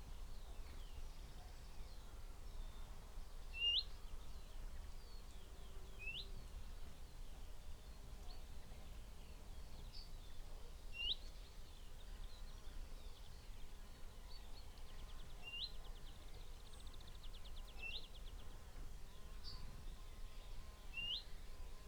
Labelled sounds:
Willow Warbler (Phylloscopus trochilus)